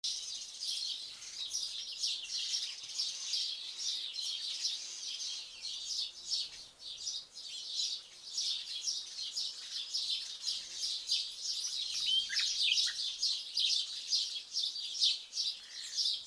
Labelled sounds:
House Sparrow (Passer domesticus)
- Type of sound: alarm call, begging call, call, flight call
- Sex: female, male
- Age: juvenile
- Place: cerca del pantano de la minilla, sevilla, andalucía, Spain
- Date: 2016-06-02
- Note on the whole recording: Parte 12 de 31. Una jornada en una colonia de cría de gorrión común ubicada en el puente que cruza un pequeño arroyo en el campo cerca de una explotación de ganado vacuno. Junto a los gorriones se oyen en segundo plano las especies forestales que comparten este hábitat y también el macho residente de ruiseñor común que vive en la orilla del este arroyo. De vez en cuándo algún depredador hace que todas las aves de la zona prorrumpan en llamadas de alarma. Algún mugido esporádico denota la cercanía de las vacas de esta explotación